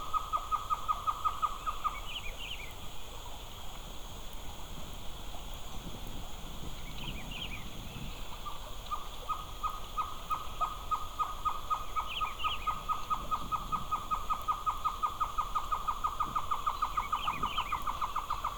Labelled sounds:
Great Antshrike (Taraba major)
- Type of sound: song